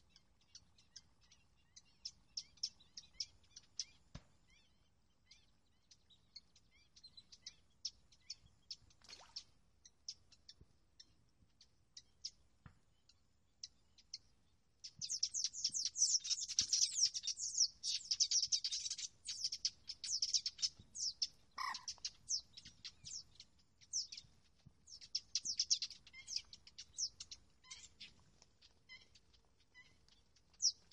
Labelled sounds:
Black-headed Weaver (Ploceus melanocephalus)